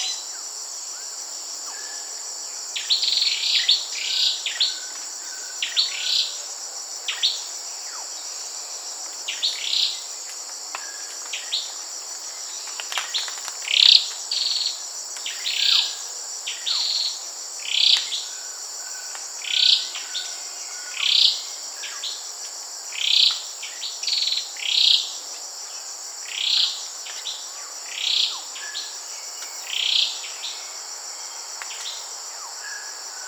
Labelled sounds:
Dark-necked Tailorbird (Orthotomus atrogularis)
- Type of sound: song